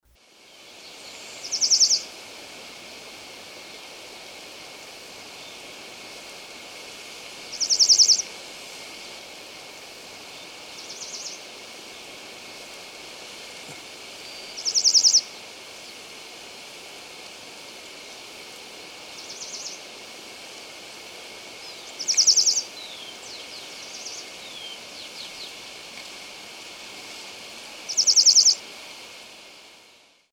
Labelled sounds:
Band-tailed Seedeater (Catamenia analis)
- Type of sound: song
- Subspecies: soederstromi
- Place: Chimborazo: Riobamba, Ecuador
- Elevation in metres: 2700